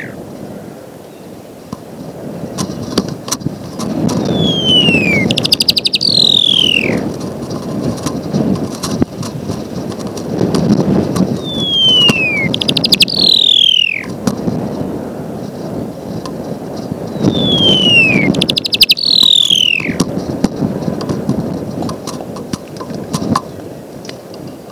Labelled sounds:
African Rock Pipit (Anthus crenatus)
- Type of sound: song